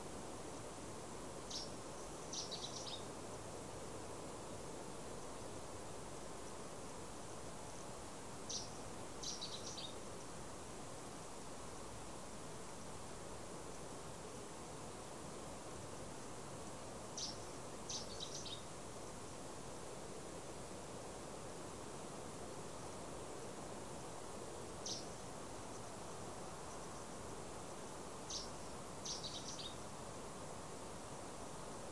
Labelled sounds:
Cetti's Warbler (Cettia cetti)
- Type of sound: song